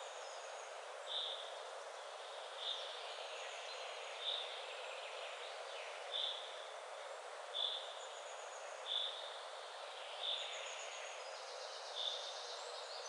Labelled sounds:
Common Chaffinch (Fringilla coelebs)